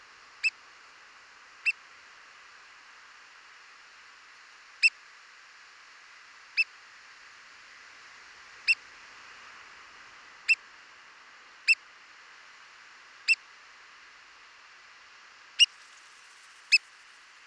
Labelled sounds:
American Oystercatcher (Haematopus palliatus)
- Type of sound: alarm call
- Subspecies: palliatus
- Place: Isla del Rey, Nayarit, San Blas, Nayarit, Mexico
- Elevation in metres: 10
- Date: 2019-02-01 11:30
- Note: wildtronics mono amplified tascam Dr05 Normalized and aufilter in Audacity. PAcific ocean in BG